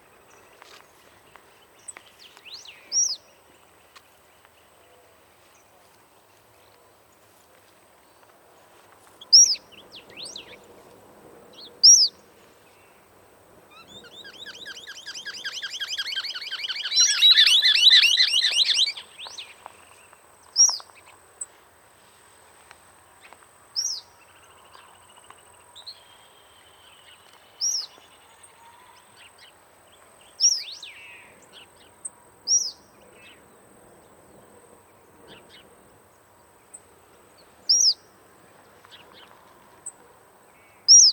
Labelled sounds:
Southern Scrub Flycatcher (Sublegatus modestus)
- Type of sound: call